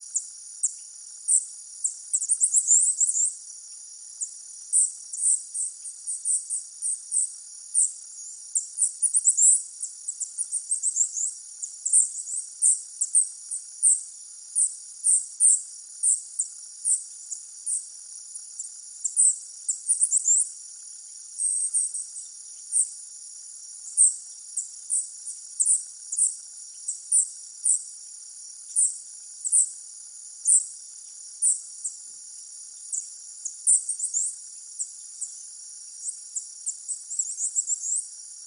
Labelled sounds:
Brown Tanager (Orchesticus abeillei)
- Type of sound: song
- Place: Doutor Pedrinho, Santa Catarina, Brazil
- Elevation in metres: 550
- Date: 2013-01-27 07:52